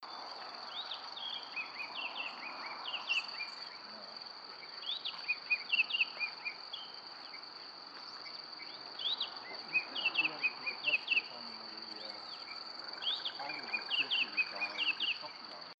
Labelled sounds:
White-browed Scrub Robin (Cercotrichas leucophrys)
- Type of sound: song
- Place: Masvingo, Masvingo Province, Zimbabwe
- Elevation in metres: 1100
- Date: 2019-12-09 09:30